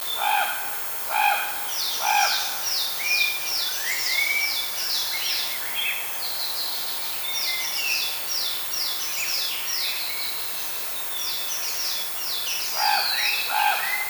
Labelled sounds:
White-necked Raven (Corvus albicollis)
- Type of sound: call
- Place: Ndundulu, Udzungwa Mts, Iringa Region, Tanzania
- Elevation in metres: 1720
- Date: 1991-08-02 07:06